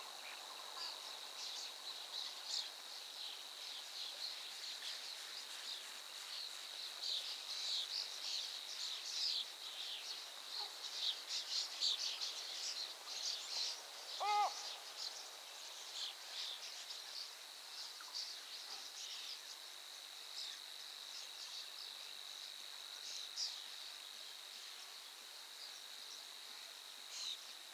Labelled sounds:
Common Starling (Sturnus vulgaris)